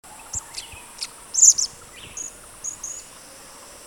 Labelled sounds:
Vernal Hanging Parrot (Loriculus vernalis)
- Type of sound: call
- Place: Kaeng Krachan National Park, Panoen Thung Campsite, Thailand
- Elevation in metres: 950
- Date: 2014-03-13 12:00